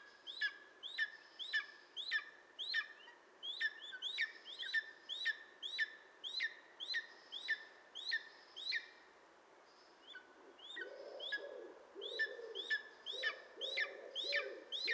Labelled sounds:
Golden Eagle (Aquila chrysaetos)
- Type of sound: begging call